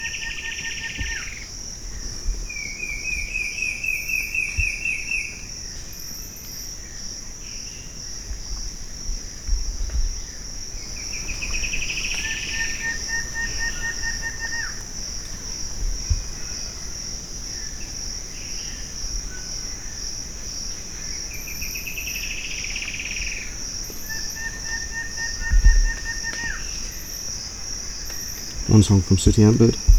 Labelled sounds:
Sooty Antbird (Percnostola fortis)
- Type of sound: song
- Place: Peru
- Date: 2008-11-11
- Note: track T1832